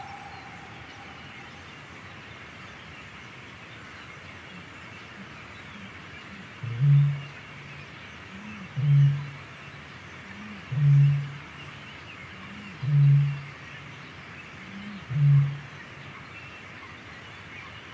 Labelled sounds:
Eurasian Bittern (Botaurus stellaris)
- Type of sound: song